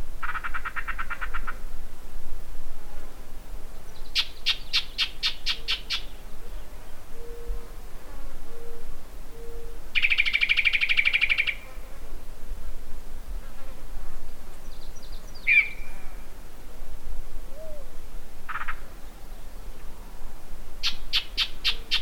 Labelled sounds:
Yellow-breasted Chat (Icteria virens)
- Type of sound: song